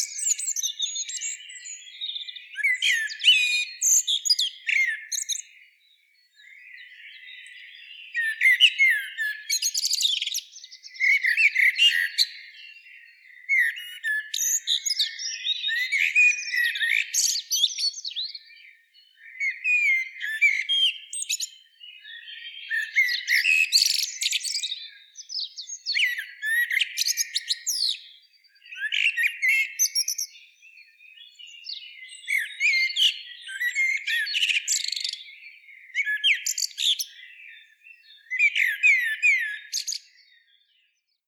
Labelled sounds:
Common Blackbird (Turdus merula)
- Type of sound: song